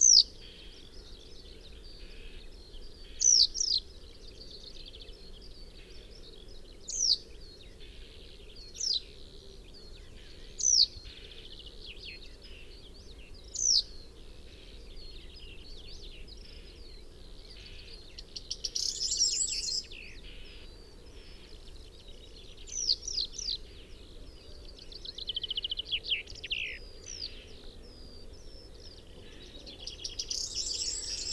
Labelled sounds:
Western Yellow Wagtail (Motacilla flava)